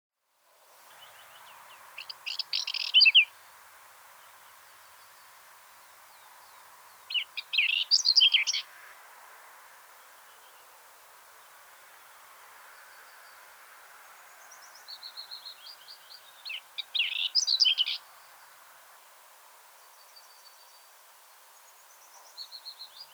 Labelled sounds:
Whinchat (Saxicola rubetra)
- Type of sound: song
- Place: Nes, Ringsaker, County of Hedmark, Norway
- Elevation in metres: 260
- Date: 2018-05-12 14:05